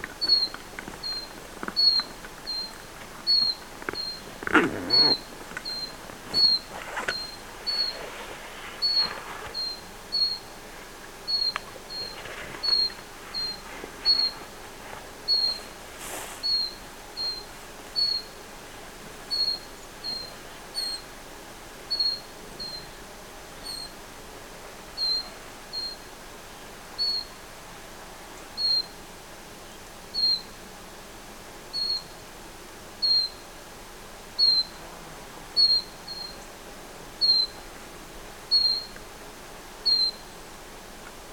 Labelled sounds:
Common Chiffchaff (Phylloscopus collybita)
- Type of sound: alarm call